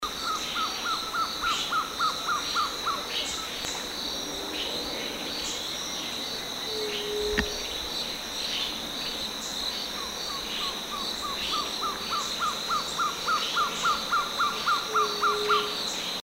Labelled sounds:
Gartered Trogon (Trogon caligatus)
- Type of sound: song
- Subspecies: sallaei
- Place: Guatemala Los Tarrales, Guatemala
- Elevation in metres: 1200
- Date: 2013-03-07 15:30